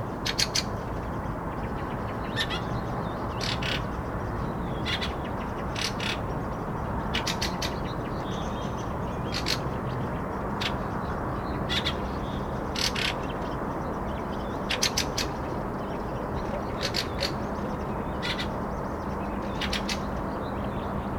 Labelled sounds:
Fieldfare (Turdus pilaris)